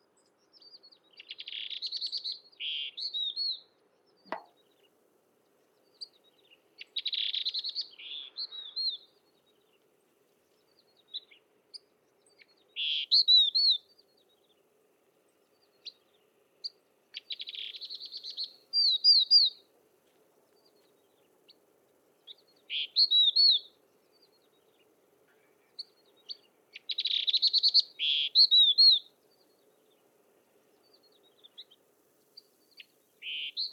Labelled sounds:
Vinous-throated Parrotbill (Sinosuthora webbiana)
- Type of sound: call